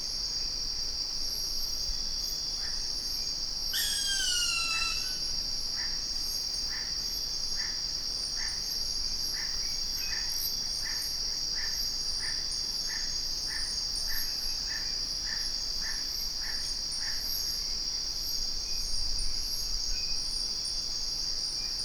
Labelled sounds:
Fearful Owl (Asio solomonensis)